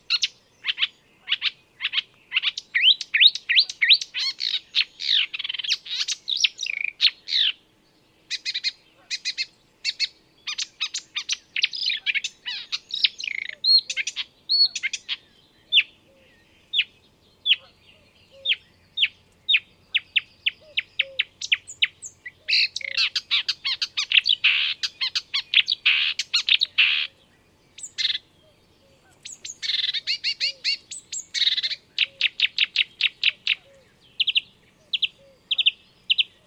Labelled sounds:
Marsh Warbler (Acrocephalus palustris)
- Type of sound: song